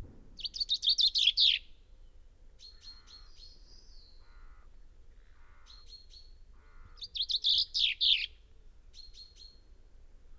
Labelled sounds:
Common Chaffinch (Fringilla coelebs)
- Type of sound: song